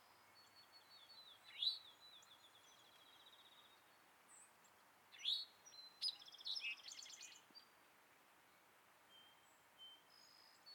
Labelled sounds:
Eastern Towhee (Pipilo erythrophthalmus)